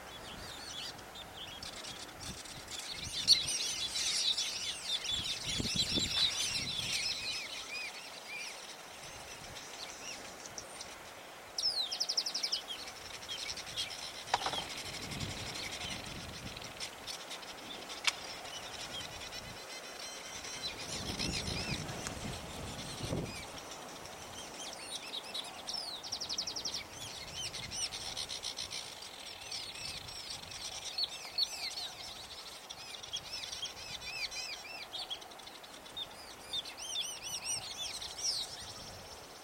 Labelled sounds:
Lesser Masked Weaver (Ploceus intermedius)
- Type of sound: song
- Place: Ol Pajeta Conservancy, Laikipia, Kenya
- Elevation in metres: 1800
- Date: 2015-05-03 08:30
- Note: Large nesting colony 20 metres above ground